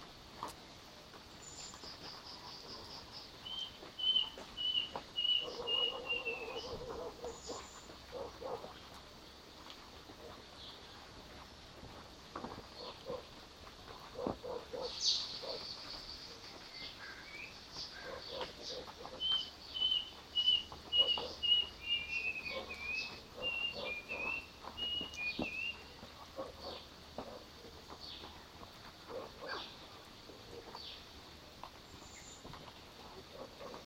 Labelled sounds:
Plaintive Cuckoo (Cacomantis merulinus)